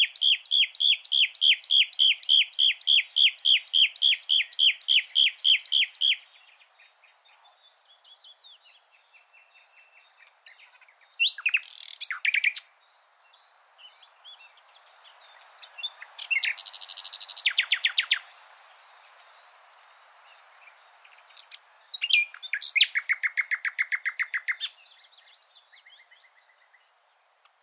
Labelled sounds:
Common Nightingale (Luscinia megarhynchos)
- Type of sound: song